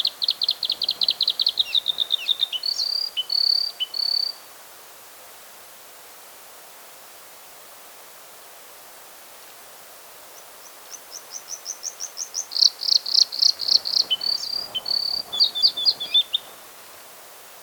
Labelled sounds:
Bluethroat (Luscinia svecica)
- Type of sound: song